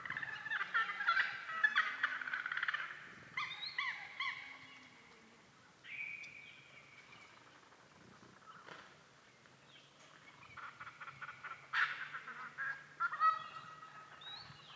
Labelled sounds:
Noisy Friarbird (Philemon corniculatus)